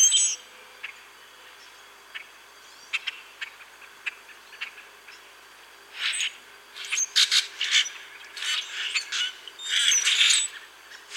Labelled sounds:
Common Grackle (Quiscalus quiscula)